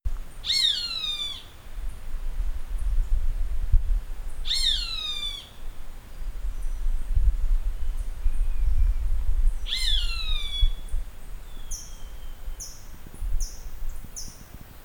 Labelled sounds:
Roadside Hawk (Rupornis magnirostris)
- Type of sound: song
- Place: Sansón Abajo, Darién, Panama
- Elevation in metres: 40
- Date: 2018-02-01 10:20
- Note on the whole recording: A pair of Roadside Hawks calling